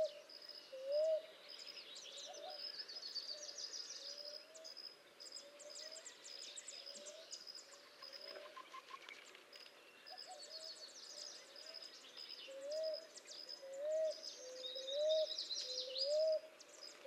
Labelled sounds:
Common Ground Dove (Columbina passerina)
- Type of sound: song